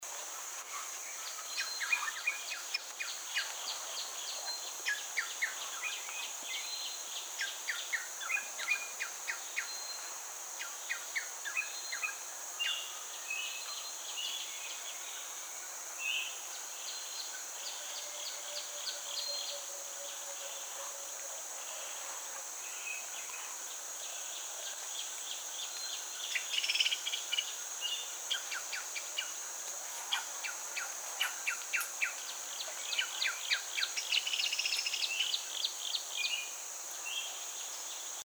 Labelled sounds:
Yellow-eyed Bristlebill (Bleda ugandae)
- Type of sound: call
- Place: Kirimia, Semuliki National Park, Bundibugyo, Western Region, Uganda
- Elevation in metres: 700
- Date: 2015-03-07 09:03